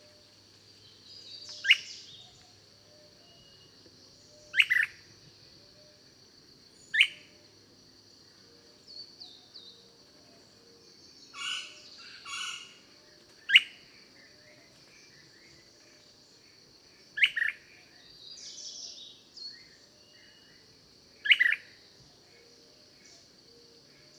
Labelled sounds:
Gila Woodpecker (Melanerpes uropygialis)